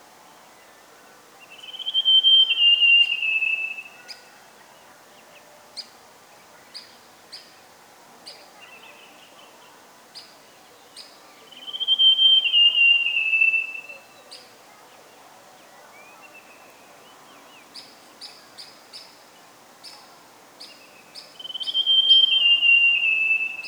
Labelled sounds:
Black-headed Sibia (Heterophasia desgodinsi)
- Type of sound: song